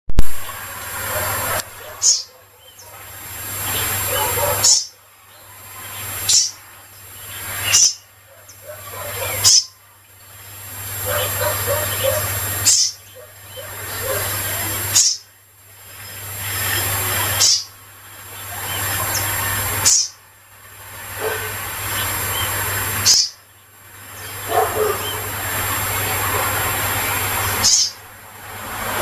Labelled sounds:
House Wren (Troglodytes aedon)
- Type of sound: call
- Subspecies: chilensis
- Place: Santiago, Ñuñoa, Chile
- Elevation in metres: 600
- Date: 2007-02-07 10:07